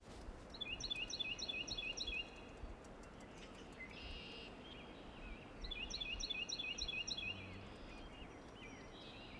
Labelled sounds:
Carolina Wren (Thryothorus ludovicianus)
- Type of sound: song
- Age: adult
- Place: Norfolk (near Brantford), Norfolk County, Ontario, Canada
- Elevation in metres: 170
- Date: 2024-04-03 19:30